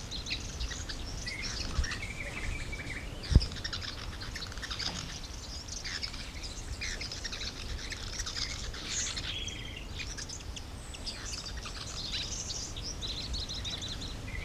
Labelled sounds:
South African Cliff Swallow (Petrochelidon spilodera)